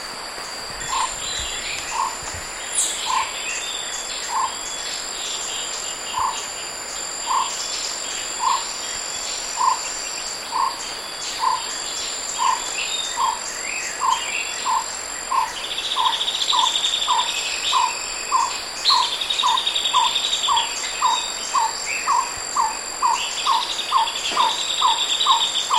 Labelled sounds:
Javan Owlet (Glaucidium castanopterum)
- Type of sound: call
- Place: Carita, West Java, Indonesia
- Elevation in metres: 240
- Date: 2014-09-26 09:30